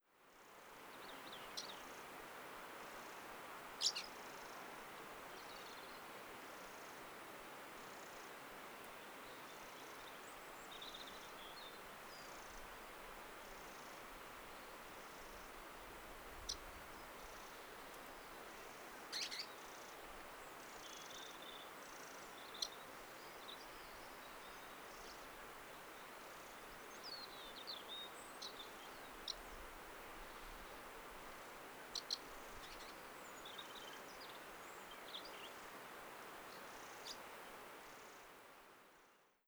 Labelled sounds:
Eurasian Crag Martin (Ptyonoprogne rupestris)
- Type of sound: call
- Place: Villablino (near Rabanal de Arriba), León, Castilla y León, Spain
- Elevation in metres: 1500
- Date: 2023-03-19 11:30